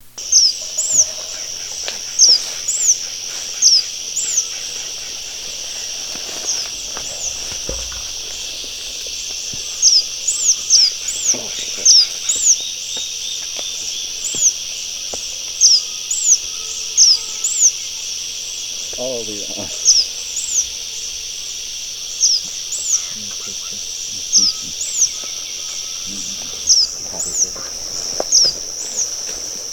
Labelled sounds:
Buff-bellied Hermit (Phaethornis subochraceus)
- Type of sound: song
- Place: Pousada o Pantaneiro, Transpantaneira Hwy., Mato Grosso, Brazil
- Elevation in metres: 110
- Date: 1993-11-17